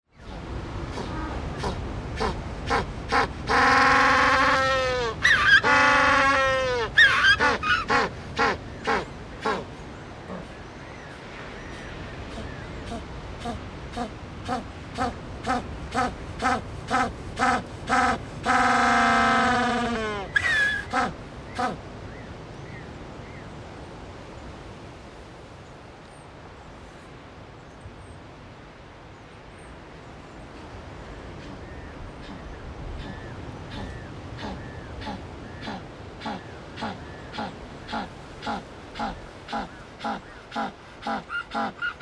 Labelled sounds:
African Penguin (Spheniscus demersus)
- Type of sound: song
- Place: Boulders Beach, Simon's Town, Western Cape, South Africa
- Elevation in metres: 10
- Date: 2019-06-22 16:30